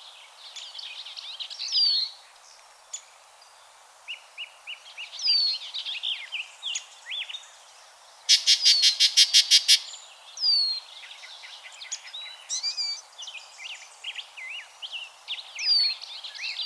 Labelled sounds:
Yellow-breasted Chat (Icteria virens)
- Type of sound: song